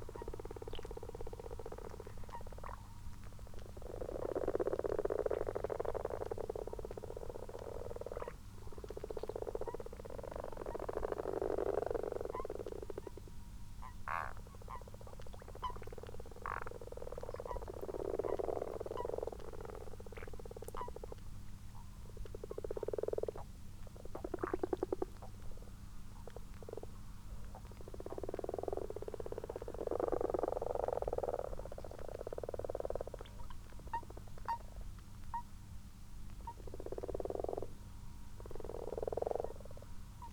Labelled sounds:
Common Frog (Rana temporaria)
- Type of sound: advertisement call